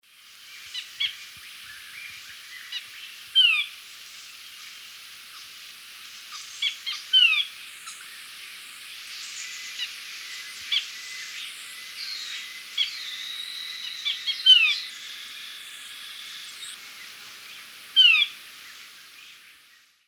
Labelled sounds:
Chestnut-breasted Chlorophonia (Chlorophonia pyrrhophrys)
- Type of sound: calls or song
- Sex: male
- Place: Loja: Cajanuma, Ecuador
- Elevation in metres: 2750
- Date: 1997-11-19